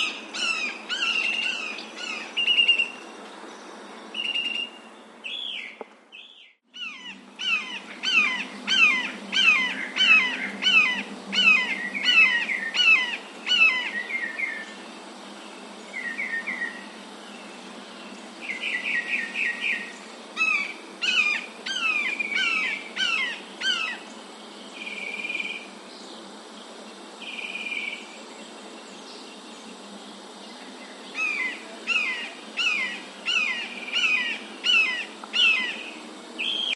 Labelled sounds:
Red-shouldered Hawk (Buteo lineatus)
- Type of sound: call